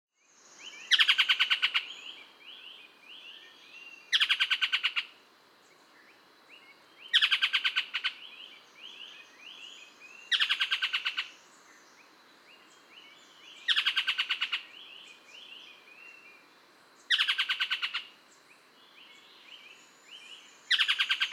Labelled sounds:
Chiriqui Foliage-gleaner (Automolus exsertus)
- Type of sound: song
- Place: Volcán lakes area, Panama
- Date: 2015-03-01 5:30